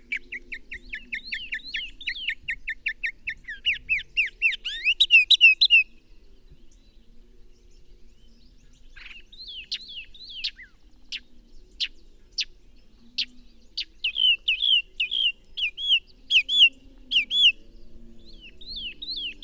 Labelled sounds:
Northern Mockingbird (Mimus polyglottos)
- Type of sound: song